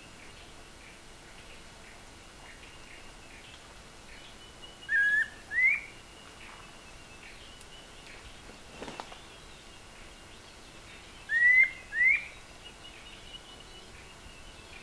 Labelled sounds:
Santa Marta Antpitta (Grallaria bangsi)
- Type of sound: song